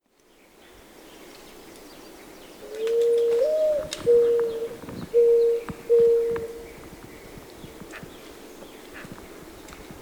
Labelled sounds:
Zenaida Dove (Zenaida aurita)
- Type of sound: call
- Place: South Abaco, Bahamas
- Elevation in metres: 0
- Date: 2011-03-30 10:00